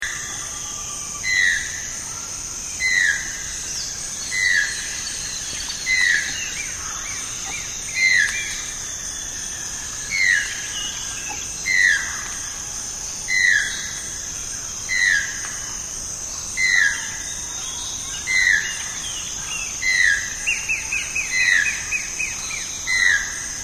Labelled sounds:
Channel-billed Toucan (Ramphastos vitellinus)
- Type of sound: song
- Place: Sachavacayoc Lodge, Tambopata, Peru
- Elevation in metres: 270
- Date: 2003-10-10 5:00